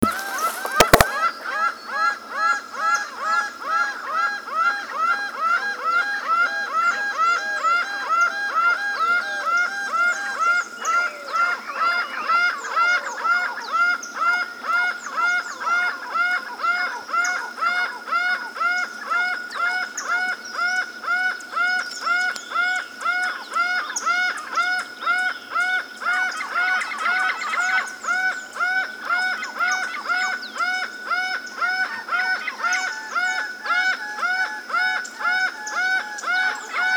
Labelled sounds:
Laughing Falcon (Herpetotheres cachinnans)
- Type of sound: song, couple song
- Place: Montanha, Espírito Santo, Brazil
- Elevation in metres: 190
- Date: 2020-11-24 06:30